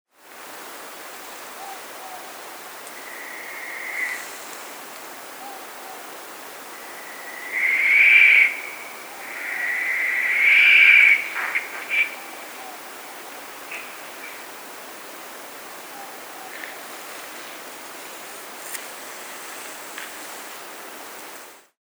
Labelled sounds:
Great Spotted Kiwi (Apteryx haastii)
- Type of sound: song
- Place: Paparoa National Park, New Zealand
- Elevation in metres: 300
- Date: 2016-11-18 00:00
- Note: Presumed response to playback from unseen bird in Manuka second growth clearing amid lowland podocarp forest